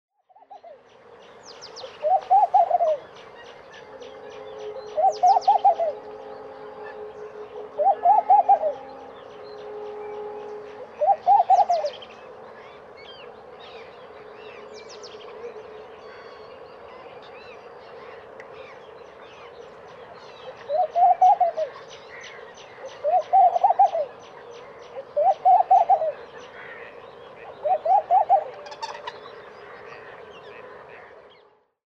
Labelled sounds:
Laughing Dove (Spilopelia senegalensis)
- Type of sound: song
- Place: Keoladeo National Park, Bharatpur, Rajasthan, India
- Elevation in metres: 170
- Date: 2019-02-19 09:30